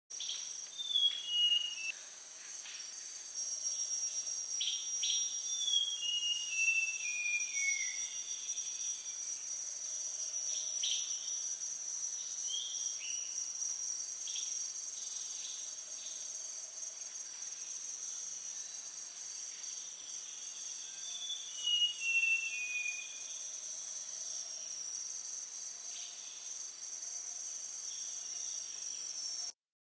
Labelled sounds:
Moustached Babbler (Malacopteron magnirostre)
- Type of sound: song
- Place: Taman Negara National Park, Malaysia
- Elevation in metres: 110
- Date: 2005-03-13 10:48